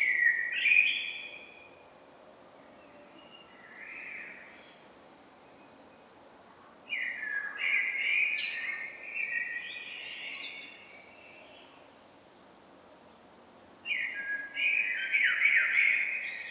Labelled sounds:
Common Blackbird (Turdus merula)